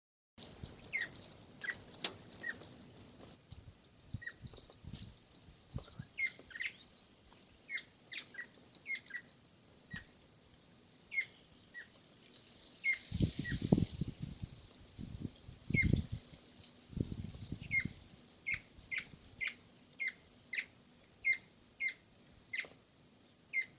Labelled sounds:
Black-and-white Antbird (Myrmochanes hemileucus)
- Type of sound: song
- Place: Itacoatiara, State of Amazonas, Brazil
- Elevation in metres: 10
- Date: 2015-08-11 10:30
- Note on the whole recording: Very weak response to playback. A pair of birds in heavily inundated habitat with low bushes and some low-stature trees (somewhat atypical of the species), but the species' usual habitat was, at this time, completely underwater in this area